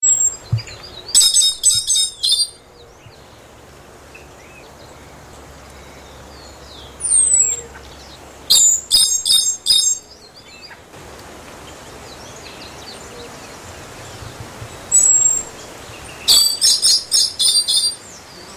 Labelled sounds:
Blacksmith Thrush (Turdus subalaris)
- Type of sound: song
- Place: Passo Fundo, Rio Grande do Sul, Brazil
- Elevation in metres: 650
- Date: 2013-11-07 08:00